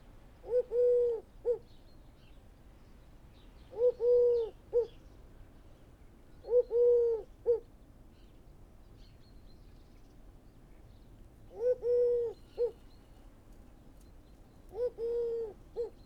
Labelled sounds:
Eurasian Collared Dove (Streptopelia decaocto)